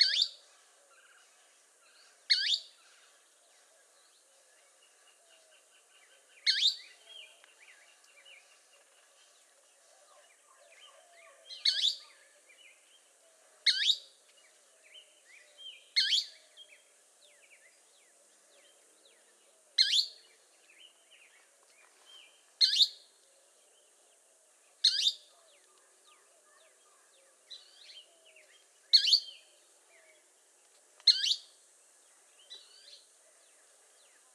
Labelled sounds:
Thick-billed Kingbird (Tyrannus crassirostris)
- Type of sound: call